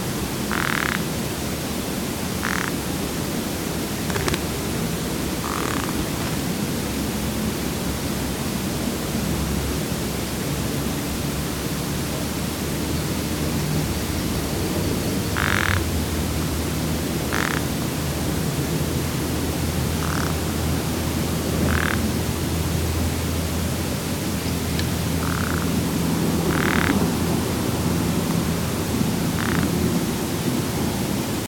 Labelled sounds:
Croaking Ground Dove (Columbina cruziana)
- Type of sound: song